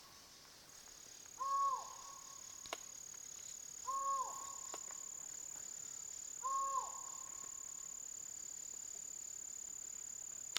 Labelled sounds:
Collared Forest Falcon (Micrastur semitorquatus)
- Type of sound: song
- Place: Finca Las Nubes, Alta Verapaz, Guatemala
- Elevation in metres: 900
- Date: 2014-12-29 16:56